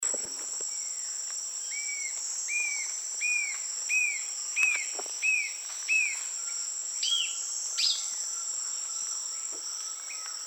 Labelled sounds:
Ihering's Antwren (Myrmotherula iheringi)
- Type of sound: call, song
- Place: Portillo, S of Iberia, Madre de Dios, Peru
- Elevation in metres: 300
- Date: 2011-11-16 10:25
- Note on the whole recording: Response to playback of Parker recording from a pair in a mixed-species flock (male singing and louder calls, female giving softer calls). Both flew from Guadua (where foraging) into a small tree about 4-5m up after playback. Both members of pair collected (LSU)